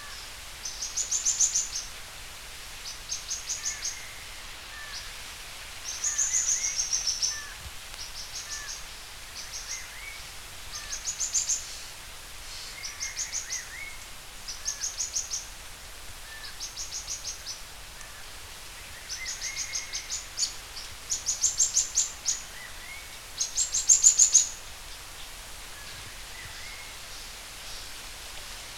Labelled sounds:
Streaked Xenops (Xenops rutilans)
- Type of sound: call